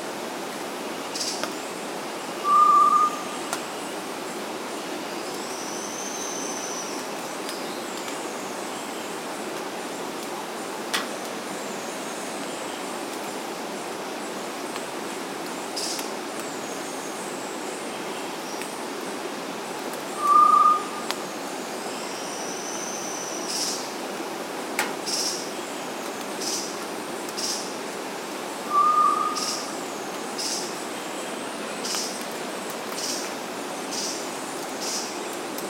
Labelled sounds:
Sharp-tailed Streamcreeper (Lochmias nematura)